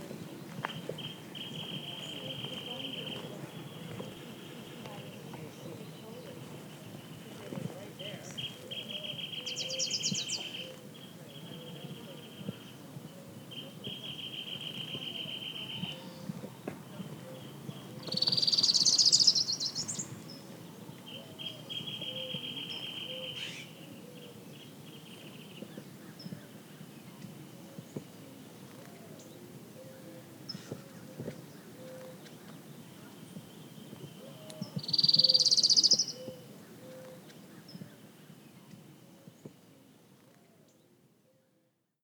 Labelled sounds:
Orange-crowned Warbler (Leiothlypis celata)
- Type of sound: song